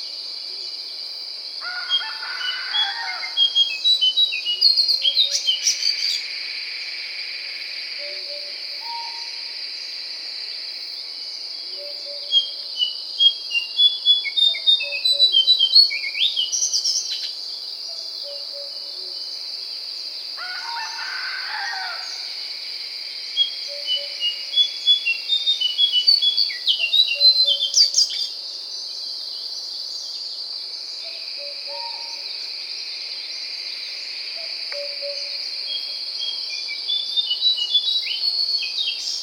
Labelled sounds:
Lesser Shortwing (Brachypteryx leucophris)
- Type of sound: song